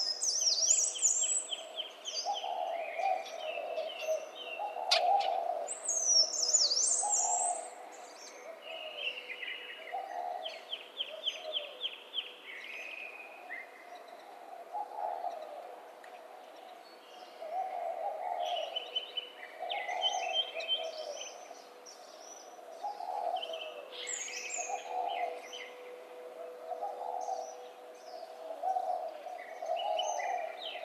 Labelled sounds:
Yellow-browed Warbler (Phylloscopus inornatus)